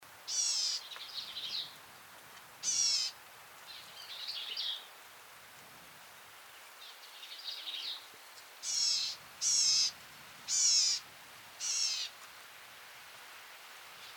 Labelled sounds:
California Gnatcatcher (Polioptila californica)
- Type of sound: call
- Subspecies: pontilis
- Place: Catavina, Baja California, Mexico
- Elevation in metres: 600
- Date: 2006-05-07